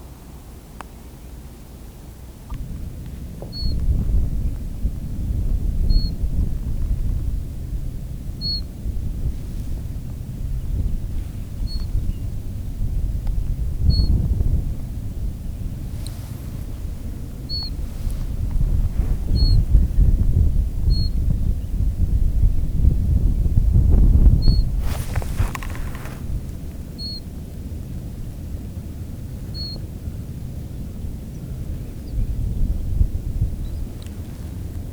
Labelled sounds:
Common Chiffchaff (Phylloscopus collybita)
- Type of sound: call